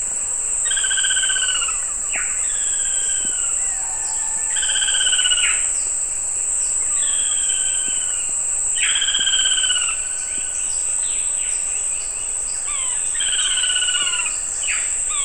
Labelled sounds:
Chestnut-crowned Foliage-gleaner (Automolus rufipileatus)
- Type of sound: song
- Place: Lower Rio Caura area, Bolivar, Venezuela
- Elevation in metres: 50
- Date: 1997-03-24 16:30
- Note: ID certainty 100%. (Archiv. tape 57 side A track 23 seq. A)